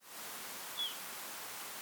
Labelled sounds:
Little Ringed Plover (Charadrius dubius)
- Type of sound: flight call
- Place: Amersfoort, Amersfoort, Utrecht, Netherlands
- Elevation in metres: 30
- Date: 2019-07-06 02:05